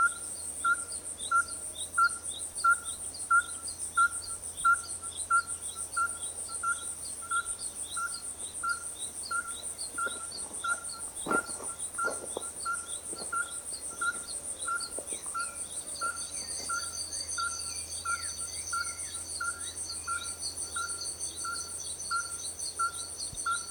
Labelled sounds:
Yellow-fronted Tinkerbird (Pogoniulus chrysoconus)
- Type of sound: song